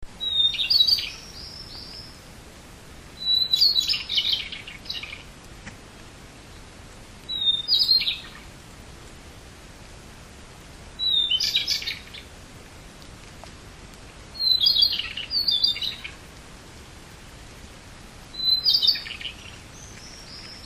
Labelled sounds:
Taiwan Shortwing (Brachypteryx goodfellowi)
- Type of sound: call, song
- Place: Yushan National Park, Taiwan
- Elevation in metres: 2000
- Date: 2010-06-08